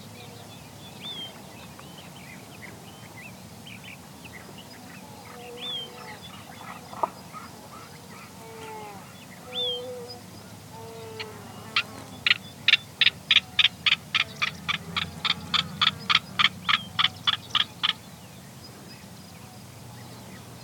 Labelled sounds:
Northern Black Korhaan (Afrotis afraoides)
- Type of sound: song